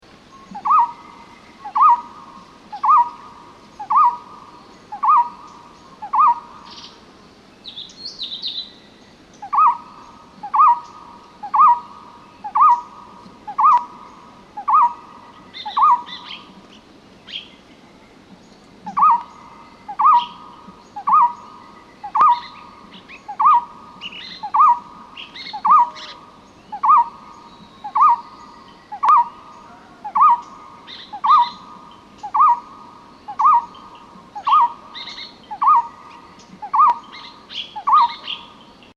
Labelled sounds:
Golden-throated Barbet (Psilopogon franklinii)
- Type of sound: song
- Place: Watertank Trail, Tam Dao, Vietnam